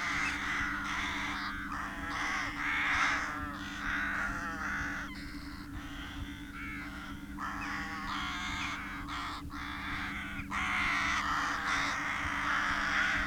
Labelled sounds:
Rook (Corvus frugilegus)